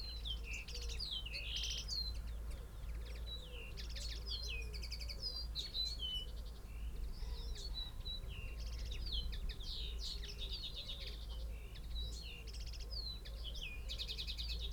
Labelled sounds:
Common Linnet (Linaria cannabina)
- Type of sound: song